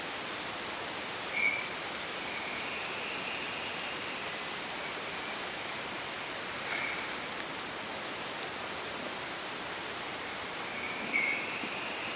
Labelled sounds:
Brown Tinamou (Crypturellus obsoletus)
- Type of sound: song
- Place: Tremembé, São Paulo, Brazil
- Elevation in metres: 700
- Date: 2021-09-22 18:01